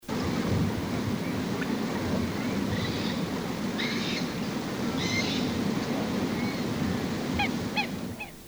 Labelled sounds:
Long-winged Harrier (Circus buffoni)
- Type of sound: call
- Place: Buenos Aires: Gral Lavalle, Argentina
- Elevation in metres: 1
- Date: 1984-02-24